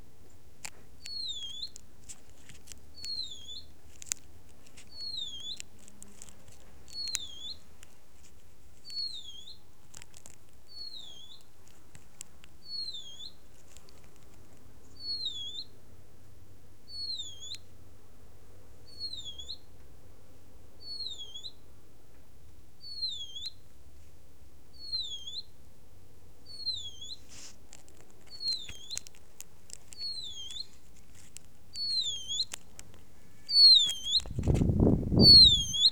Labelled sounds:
Band-winged Nightjar (Systellura longirostris)
- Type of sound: song